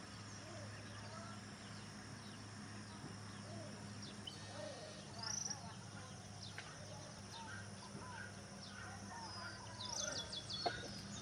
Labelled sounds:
Least Bittern (Ixobrychus exilis)
- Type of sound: song
- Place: Lago de Firminópolis, Goiás, Brazil
- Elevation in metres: 650
- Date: 2024-02-12 8:28